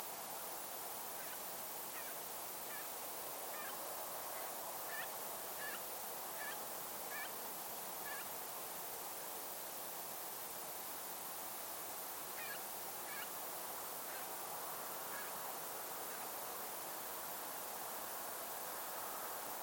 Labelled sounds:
Common Snipe (Gallinago gallinago)
- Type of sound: nocturnal flight call
- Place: Amersfoort, Amersfoort, Utrecht, Netherlands
- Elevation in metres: 30
- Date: 2021-03-23 01:54